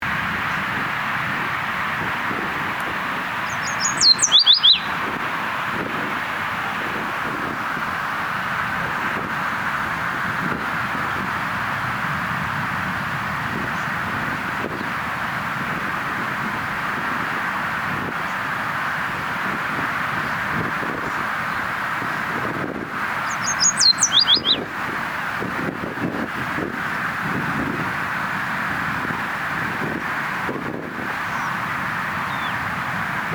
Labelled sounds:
Mangrove Warbler (Setophaga petechia)
- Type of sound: song
- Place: Ayampe River Delta, Manabí, Ecuador
- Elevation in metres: 0
- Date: 2017-11-27 09:00